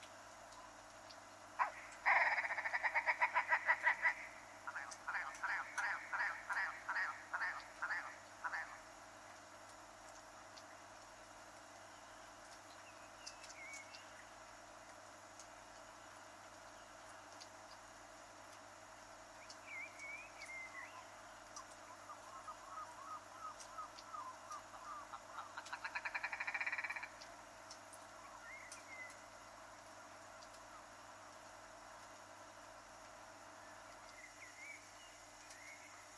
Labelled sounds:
Willow Ptarmigan (Lagopus lagopus)
- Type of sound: Display, song
- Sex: male
- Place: Straumsbukta SNI, Norway
- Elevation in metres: 15
- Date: 2013-04-16 05:00
- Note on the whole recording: All night recording with Telinga and H4n, light rain could be heard as dripping from the roofs